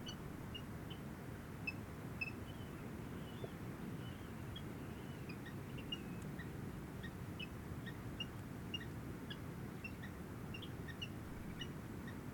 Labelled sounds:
Water Rail (Rallus aquaticus)